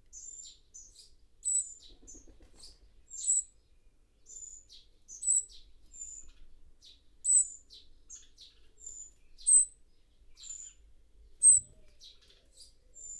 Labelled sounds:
Eurasian Wren (Troglodytes troglodytes)
- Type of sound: call